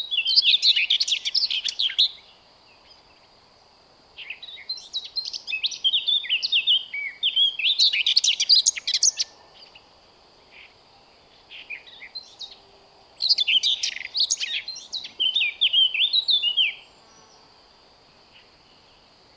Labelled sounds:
Common Whitethroat (Curruca communis)